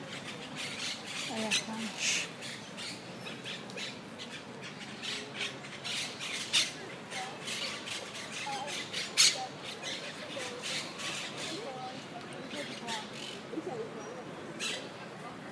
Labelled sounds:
Rose-ringed Parakeet (Psittacula krameri)
- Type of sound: call
- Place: Rome (near Roma), Città Metropolitana di Roma, Lazio, Italy
- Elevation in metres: 50
- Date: 2016-09-08 14:00
- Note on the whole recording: A family group feeding nearby a footpath in corsican pine (Pinus nigra). Loud calls are of a juvenile communicating with the family circa 10 metres away